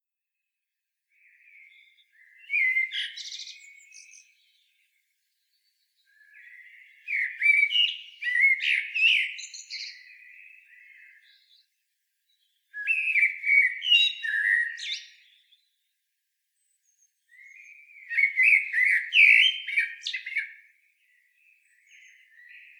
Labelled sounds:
Common Blackbird (Turdus merula)
- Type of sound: song
- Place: Essen-Werden, Ruhrgebiet, Nordrhein-Westfalen, Germany
- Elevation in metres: 60
- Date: 2017-04-01 05:08